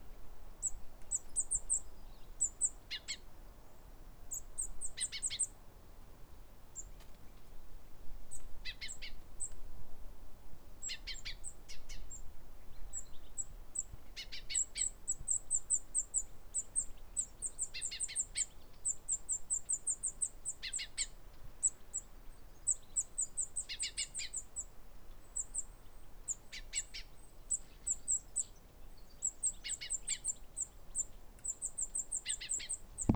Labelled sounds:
Goldcrest (Regulus regulus)
- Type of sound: call